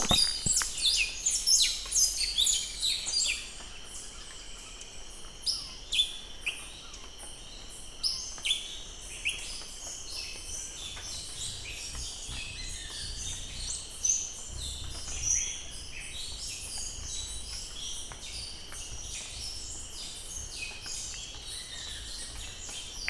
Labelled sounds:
Orange-throated Tanager (Wetmorethraupis sterrhopteron)
- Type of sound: song
- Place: Reserva Maycu, Nangaritza, Provincia de Zamora Chinchipe, Ecuador
- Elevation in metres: 1000
- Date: 2019-03-09 09:00